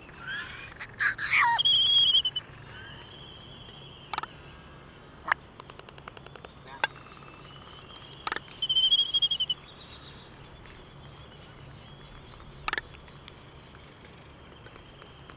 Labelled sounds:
Laysan Albatross (Phoebastria immutabilis)